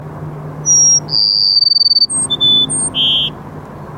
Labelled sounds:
Cassin's Sparrow (Peucaea cassinii)
- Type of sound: song
- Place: Castaic, Los Angeles County, California, United States
- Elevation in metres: 340
- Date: 2015-05-31 10:09